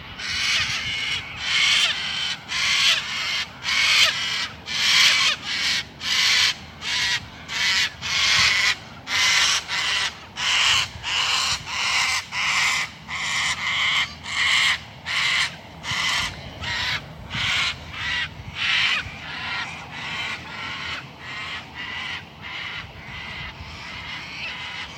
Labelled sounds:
Sulphur-crested Cockatoo (Cacatua galerita)
- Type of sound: flight call